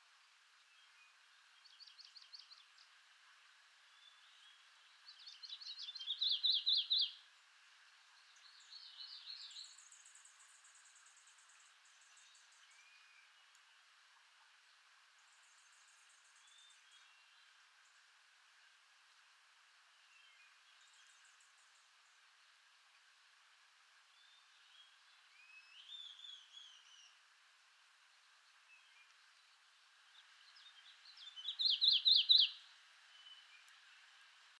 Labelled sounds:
Painted Whitestart (Myioborus pictus)
- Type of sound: song